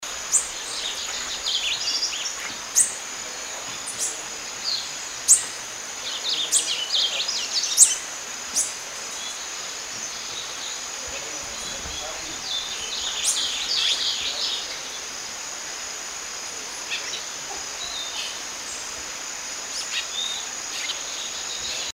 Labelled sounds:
Scarlet-rumped Tanager (Ramphocelus passerinii)
- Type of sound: call
- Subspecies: costaricensis
- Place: Los Cusingos, Alexander Skutch Farm, Costa Rica
- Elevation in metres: 1500
- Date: 2012-07-07